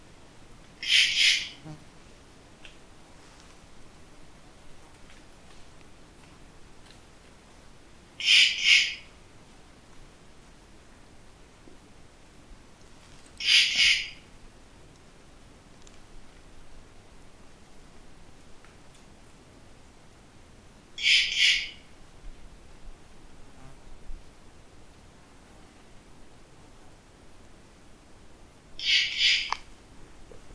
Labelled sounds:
Inca Jay (Cyanocorax yncas)
- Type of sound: call
- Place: Yanayacu Biol. Stat., Cosanga, Provincia de Napo, Ecuador
- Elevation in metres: 2100
- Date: 2009-11-08 14:00